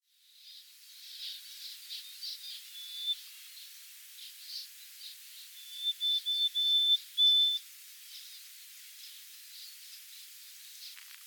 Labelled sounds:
Pied Honeyeater (Certhionyx variegatus)
- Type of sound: song
- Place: Parachilna, South Australia, Australia
- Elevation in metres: 200
- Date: 2013-07-12 12:00